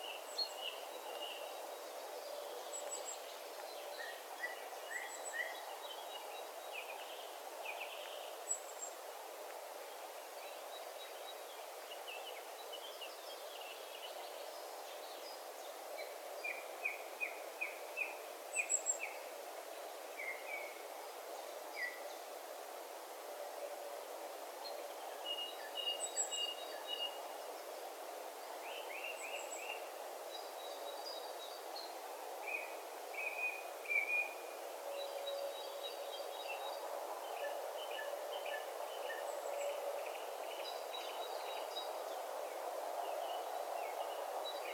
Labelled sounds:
Song Thrush (Turdus philomelos)
- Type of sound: song